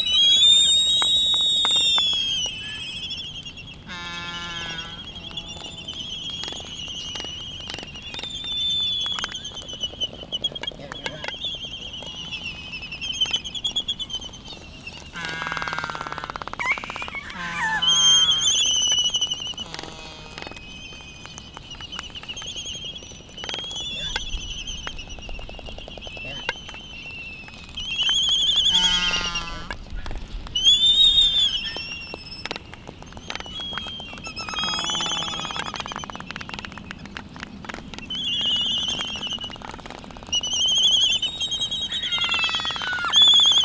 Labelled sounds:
Laysan Albatross (Phoebastria immutabilis)